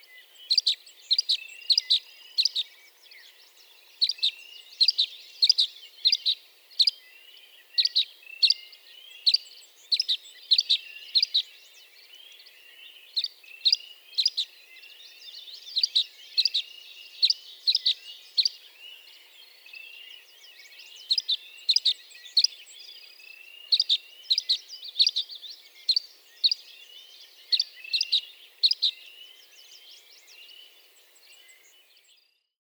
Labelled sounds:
Tree Swallow (Tachycineta bicolor)
- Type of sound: dawn song